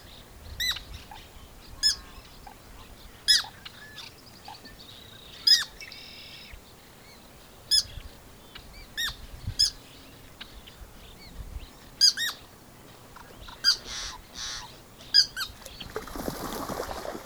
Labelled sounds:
Sora (Porzana carolina)
- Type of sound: call